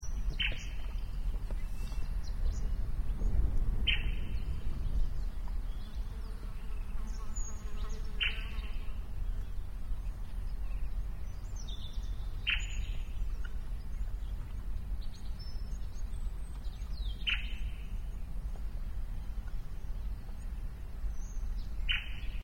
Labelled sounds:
Crimson-breasted Shrike (Laniarius atrococcineus)
- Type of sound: call
- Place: Mapungubwe National Park, South Africa
- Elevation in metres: 515
- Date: 2011-01-19 10:45